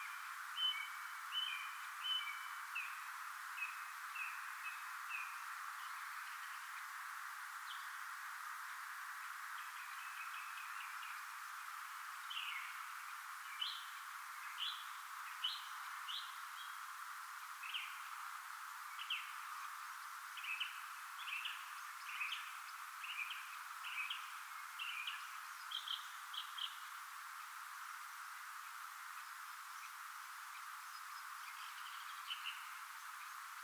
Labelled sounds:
Song Thrush (Turdus philomelos)
- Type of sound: song